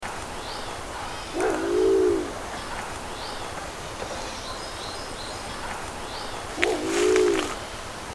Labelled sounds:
Grey Imperial Pigeon (Ducula pickeringii)
- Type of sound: song
- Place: Palawan; Honda Bay, Pandan Island, Philippines
- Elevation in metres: 5
- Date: 2010-04-23